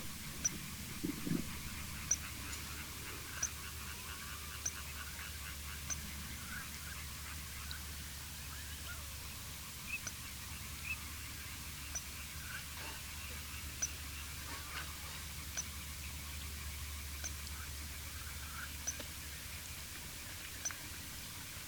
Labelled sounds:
Eurasian Coot (Fulica atra)
- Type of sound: call
- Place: Le Plessis-Lastelle, Manche, Normandie, France
- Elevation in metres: 0
- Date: 2018-04-26 22:14